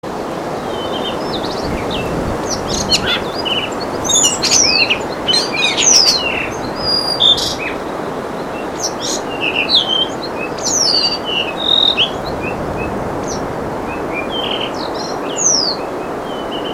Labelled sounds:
Blue Rock Thrush (Monticola solitarius)
- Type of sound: song
- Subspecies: philippensis
- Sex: male
- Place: Khasanskiy rayon, Primorskiy kray, Russian Federation
- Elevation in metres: 130
- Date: 2015-05-11 09:30
- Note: Japanese sea roars